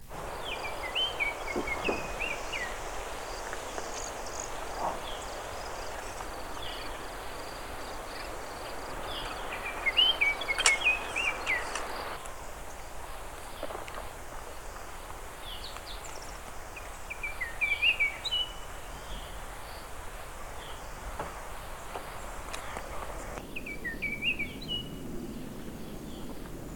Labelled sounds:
Scott's Oriole (Icterus parisorum)
- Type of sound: song
- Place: San Antonio de las Alanzas, Coahuila, Mexico
- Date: 2000-05-31 08:00
- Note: ID certainty 100%. (Archiv. tape 101 side B track 26 seq. A)